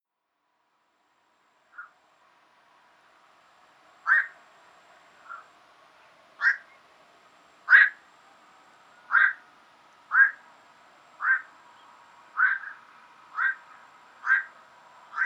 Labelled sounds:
Black-crowned Night Heron (Nycticorax nycticorax)
- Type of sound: flight call
- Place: Área Metropolitana de Sevilla (near Isla Mayor), Sevilla, Andalucía, Spain
- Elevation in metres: 0
- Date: 2018-08-07 06:35